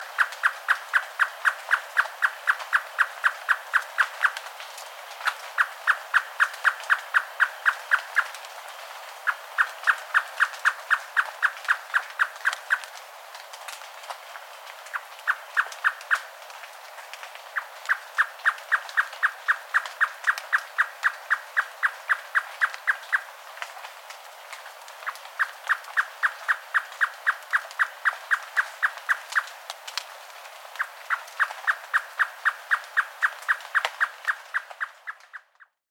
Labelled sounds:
Blackish Tapaculo (Scytalopus latrans)
- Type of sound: song
- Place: Cabanas San Isidro, Cosanga Valley, Ecuador
- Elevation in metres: 2000
- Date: 2017-09-17 16:00